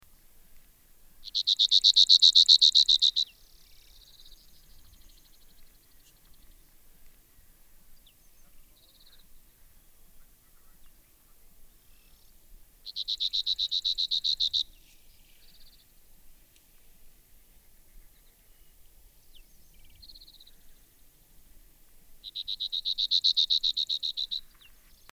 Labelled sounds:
Brewer's Sparrow (Spizella breweri)
- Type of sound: song
- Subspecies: breweri
- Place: Mack, Mesa County, Colorado, United States
- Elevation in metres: 1300
- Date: 2011-04-27 09:20
- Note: natural vocalization; either a weird version of the 'short song' or truncated 'long song'